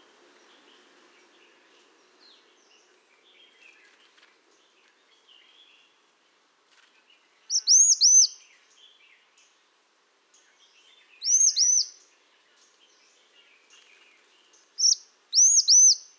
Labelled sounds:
Grey-chinned Minivet (Pericrocotus solaris)
- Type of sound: call